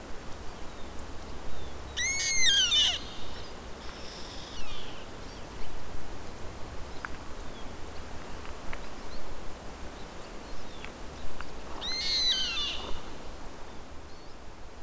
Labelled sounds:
Chimango Caracara (Milvago chimango)
- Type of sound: flight call
- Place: Cacheuta, Mendoza, Argentina
- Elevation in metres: 1300
- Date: 2024-03-29 09:04